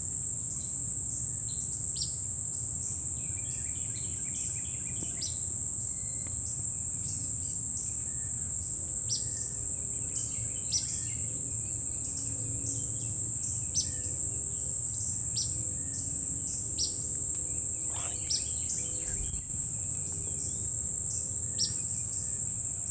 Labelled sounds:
Yellow-bellied Flycatcher (Empidonax flaviventris)
- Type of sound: call